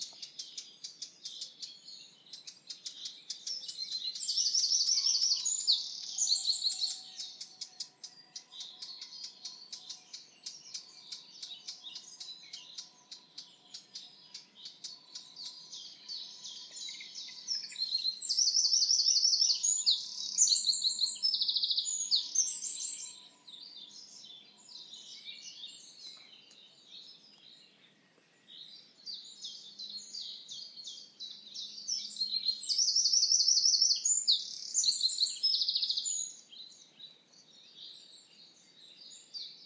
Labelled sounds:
Eurasian Wren (Troglodytes troglodytes)
- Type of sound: call, song
- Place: Oder-Spree (near Storkow (Mark)), Brandenburg, Germany
- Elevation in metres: 40
- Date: 2022-05-05 05:39